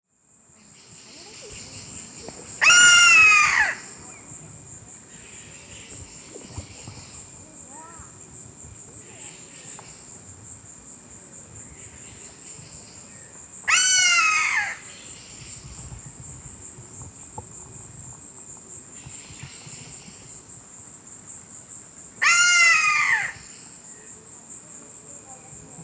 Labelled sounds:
Black Caracara (Daptrius ater)
- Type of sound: call
- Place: Orellana: Laguna Añangu ('Napo Wildlife Center'), s-bank Río Napo, Ecuador
- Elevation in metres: 230
- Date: 1995-12-12